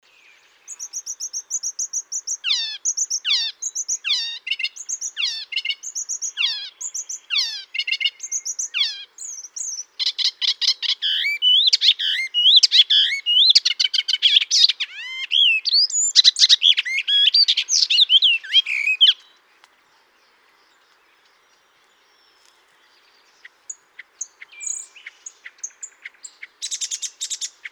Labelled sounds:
Icterine Warbler (Hippolais icterina)
- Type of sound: song
- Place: Zwinbosjes, Knokke-Heist, West-Vlaanderen, Belgium
- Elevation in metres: 0
- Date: 2016-06-13